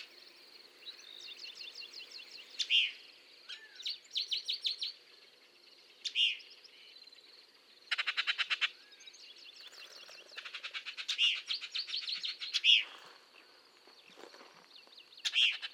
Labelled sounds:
Bullock's Oriole (Icterus bullockii)